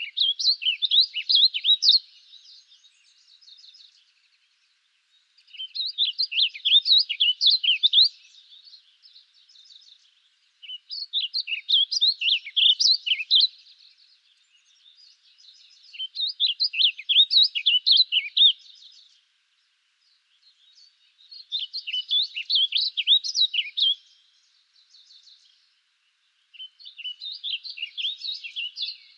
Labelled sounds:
Warbling Vireo (Vireo gilvus)
- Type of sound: song